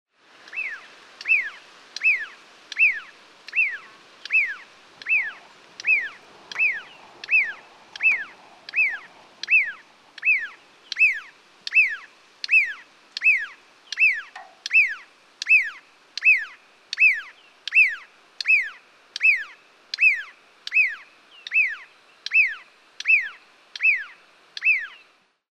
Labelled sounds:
Black-backed Puffback (Dryoscopus cubla)
- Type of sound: song
- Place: North of Kawambwa, Luapula province, Zambia
- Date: 2016-09-17 13:00